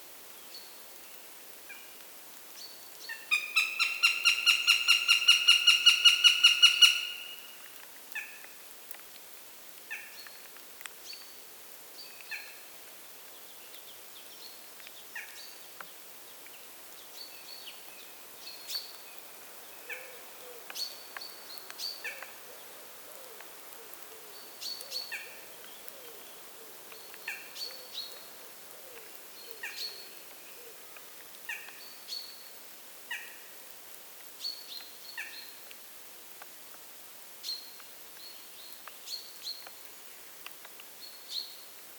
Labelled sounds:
Northern Goshawk (Accipiter gentilis)
- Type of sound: call, short call, song
- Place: Gazeran, Yvelines, Île-de-France, France
- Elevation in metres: 180
- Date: 2021-02-13 08:00